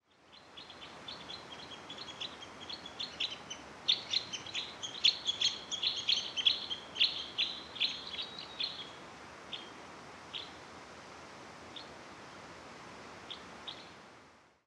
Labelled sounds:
Red Crossbill (Loxia curvirostra)
- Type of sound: flight call
- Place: Stor-Bränntjärnmyran, Vindeln Municipality, Västerbottens län, Sweden
- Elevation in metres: 220
- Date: 2023-09-17 08:00